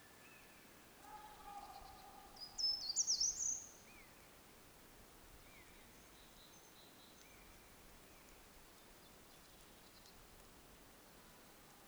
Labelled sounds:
Short-toed Treecreeper (Certhia brachydactyla)
- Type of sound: song